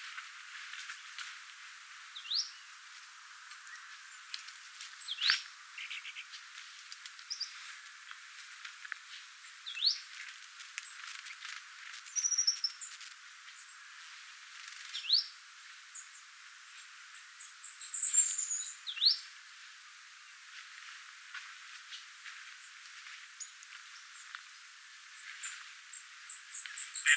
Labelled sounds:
Red-hooded Tanager (Piranga rubriceps)
- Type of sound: song